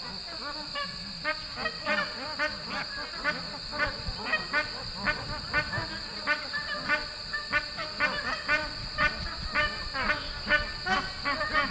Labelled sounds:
Magpie Goose (Anseranas semipalmata)
- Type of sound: call